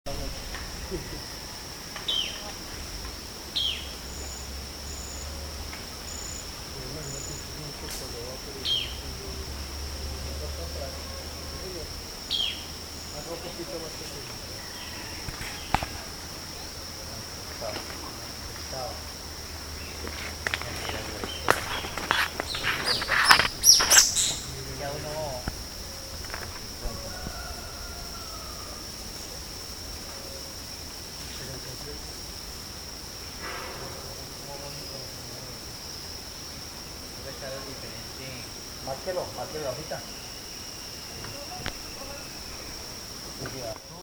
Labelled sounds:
Golden-headed Manakin (Ceratopipra erythrocephala)
- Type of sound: song
- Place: Puerto Lopez, Meta, Colombia
- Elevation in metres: 170
- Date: 2013-03-06 06:30